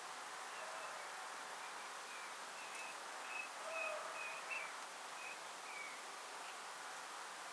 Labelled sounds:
European Golden Plover (Pluvialis apricaria)
- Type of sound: flight call, nocturnal flight call
- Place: Ida Gerhard, Netherlands
- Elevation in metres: 10
- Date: 2021-09-22 00:46